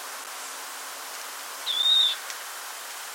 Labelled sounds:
Western Wood Pewee (Contopus sordidulus)
- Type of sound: song
- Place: Fortuna Forest Reserve, Chiriquí, Panama
- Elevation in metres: 1400
- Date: 2012-08-20